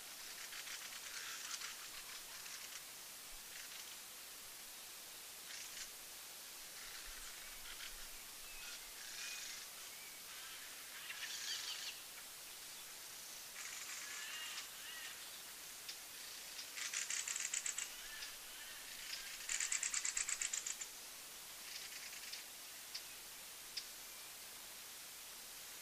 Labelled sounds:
Mistle Thrush (Turdus viscivorus)